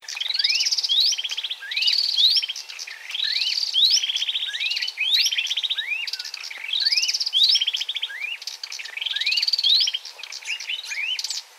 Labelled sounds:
Hunter's Cisticola (Cisticola hunteri)
- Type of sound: duet, song
- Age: adult
- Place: Castle Forest Lodge, Mount Kenya Forest, Kirinyaga County, Kenya
- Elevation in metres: 2100
- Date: 2022-12-14 07:42
- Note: Several birds calling from top of bush in glade on edge of montane forest. Recording extracted from camera video. Amplified and high pass filters applied to reduce camera noise using Audacity